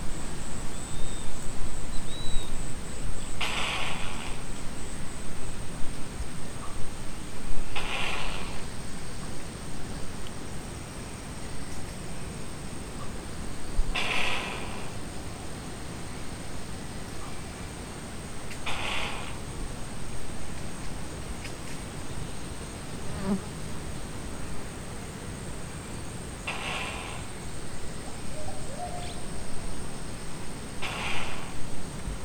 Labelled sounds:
Greater Ani (Crotophaga major)
- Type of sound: song